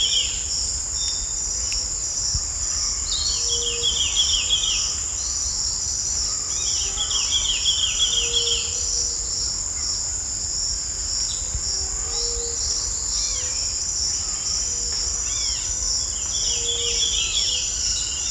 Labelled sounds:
Lemon-chested Greenlet (Hylophilus thoracicus)
- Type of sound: song